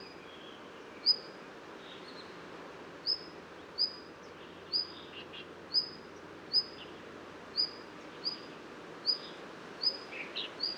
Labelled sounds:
Red-flanked Bluetail (Tarsiger cyanurus)
- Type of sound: call